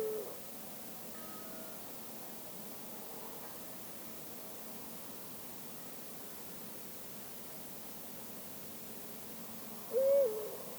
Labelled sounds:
Eurasian Eagle-Owl (Bubo bubo)
- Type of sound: song